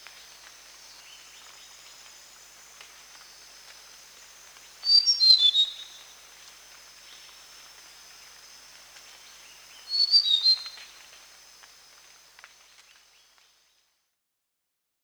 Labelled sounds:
Bornean Blue Flycatcher (Cyornis superbus)
- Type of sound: song